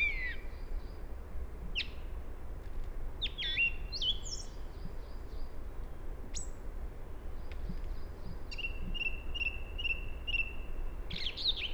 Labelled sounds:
Song Thrush (Turdus philomelos)
- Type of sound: song